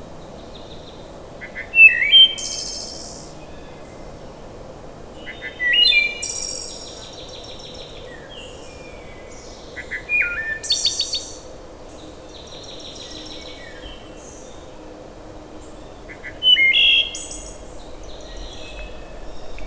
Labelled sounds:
Wood Thrush (Hylocichla mustelina)
- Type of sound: song